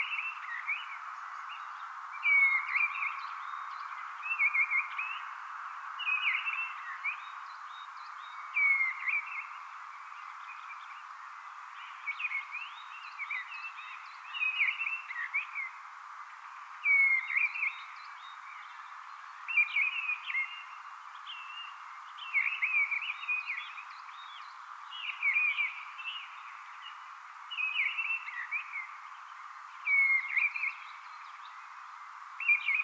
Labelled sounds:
Mistle Thrush (Turdus viscivorus)